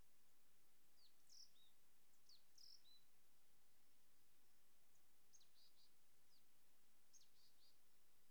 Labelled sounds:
Marsh Tit (Poecile palustris)
- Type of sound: song
- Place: Verrone, Biella, Piedmont, Italy
- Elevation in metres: 260
- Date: 2014-05-09 07:30